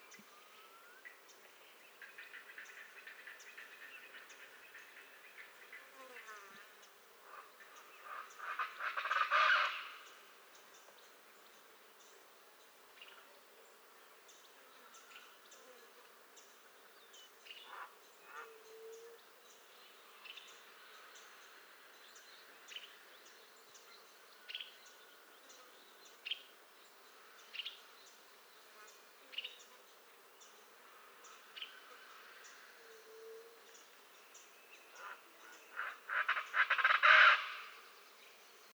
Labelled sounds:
Rufous-bellied Chachalaca (Ortalis wagleri)
- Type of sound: call